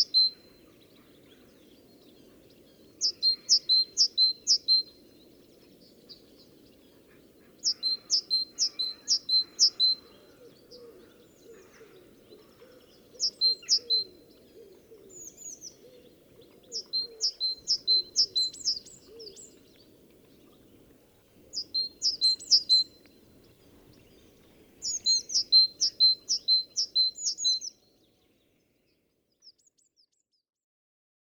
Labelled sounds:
Great Tit (Parus major)
- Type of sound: song